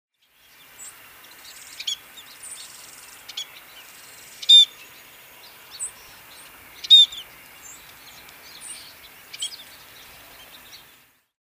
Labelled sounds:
Scaly-breasted Munia (Lonchura punctulata)
- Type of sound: call
- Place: Dairymart Ponds, San Diego County, California, United States
- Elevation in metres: 10
- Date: 2018-11-04 08:05
- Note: several present, loud calls adult